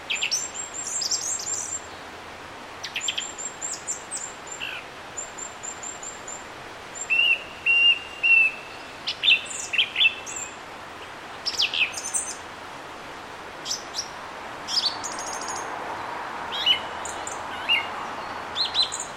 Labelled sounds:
Song Thrush (Turdus philomelos)
- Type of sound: song